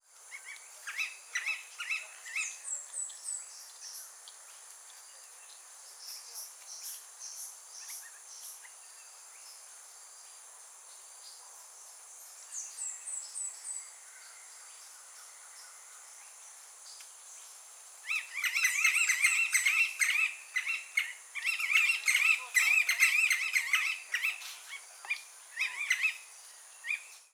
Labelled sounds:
Banded Woodpecker (Chrysophlegma miniaceum)
- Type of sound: call, song
- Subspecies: malaccense
- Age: adult
- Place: Dairy Farm Nature Park, Singapore
- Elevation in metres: 40
- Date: 2023-01-28 09:00